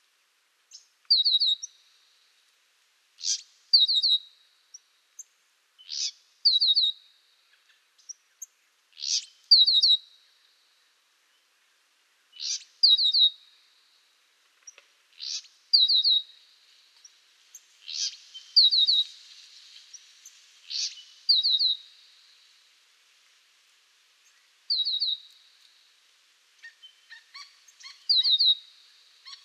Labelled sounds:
West Mexican Euphonia (Euphonia godmani)
- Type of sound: call